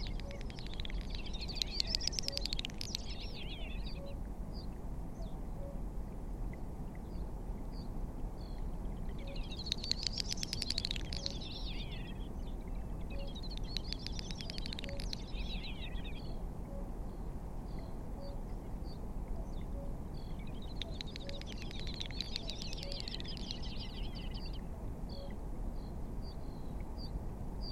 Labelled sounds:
Great Snipe (Gallinago media)